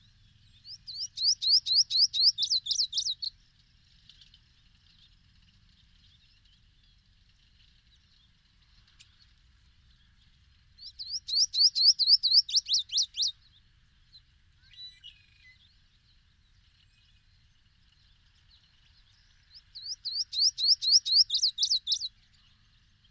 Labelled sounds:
Cinnamon-rumped Seedeater (Sporophila torqueola)
- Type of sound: song
- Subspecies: atriceps
- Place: Privanzas Los Mochis Ahome, Sinaloa, Mexico
- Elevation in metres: 10
- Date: 2019-07-09 08:00